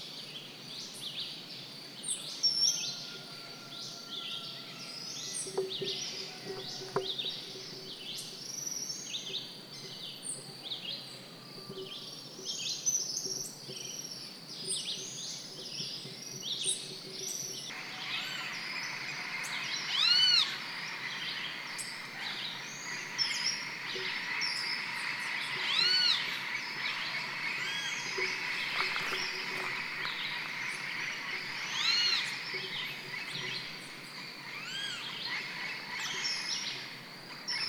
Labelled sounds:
Great Kiskadee (Pitangus sulphuratus)